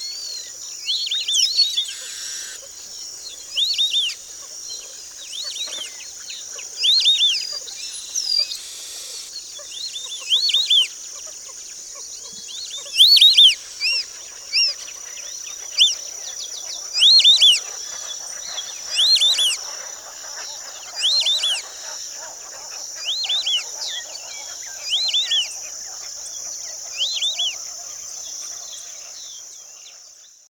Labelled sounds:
White-faced Whistling Duck (Dendrocygna viduata)
- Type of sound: flight call